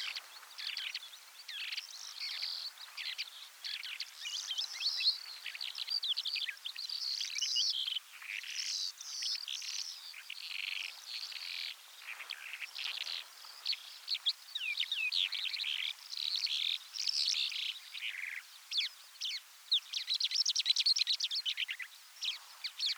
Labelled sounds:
Calandra Lark (Melanocorypha calandra)